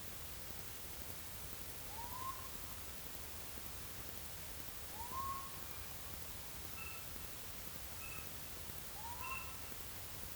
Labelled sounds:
Little Owl (Athene noctua)
- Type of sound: call